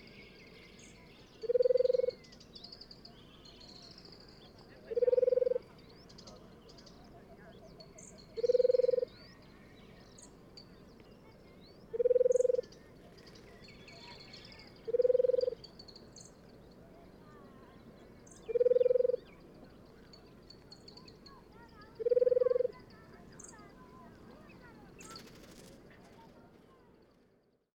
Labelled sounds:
Madagascar Hoopoe (Upupa marginata)
- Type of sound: song